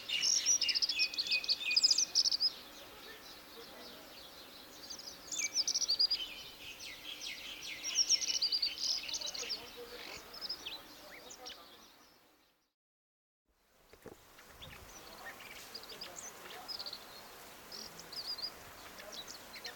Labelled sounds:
Radde's Accentor (Prunella ocularis)
- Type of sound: song